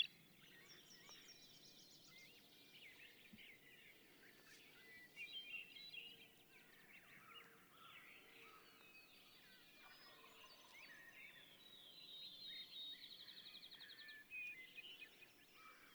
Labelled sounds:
Hermit Thrush (Catharus guttatus)
- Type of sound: song